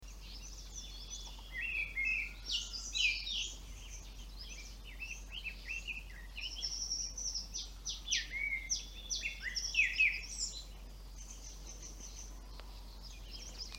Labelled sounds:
Grey-winged Blackbird (Turdus boulboul)
- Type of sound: call, song
- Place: Rabdentse, West Sikkim, Sikkim, India
- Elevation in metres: 2000
- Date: 2018-06-03 05:21